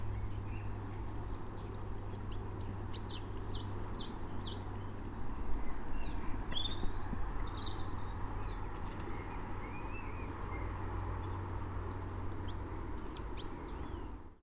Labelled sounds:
Goldcrest (Regulus regulus)
- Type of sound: song
- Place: Bangor, North Down, Northern Ireland, United Kingdom
- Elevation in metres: 40
- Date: 2015-03-27 14:00